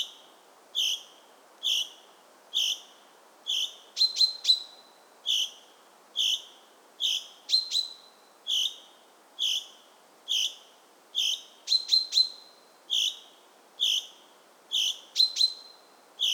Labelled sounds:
Common Chaffinch (Fringilla coelebs)